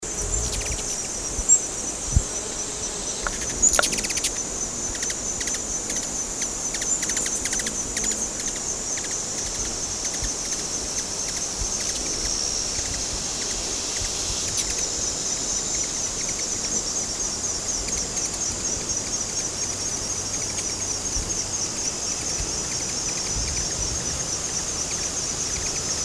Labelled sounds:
Ruby-throated Hummingbird (Archilochus colubris)
- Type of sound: call
- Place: Wood Thrush Ridge, Greenback, Tennessee, United States
- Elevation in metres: 200
- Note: Several birds coming and going to flowers in an open field at the edge of a wooded hill